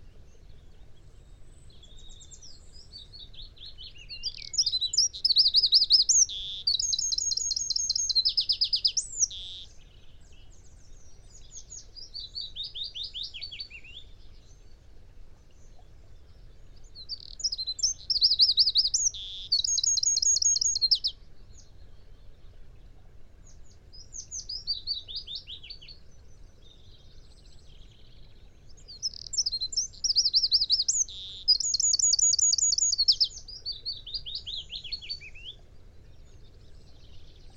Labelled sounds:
Willow Warbler (Phylloscopus trochilus)
- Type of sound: song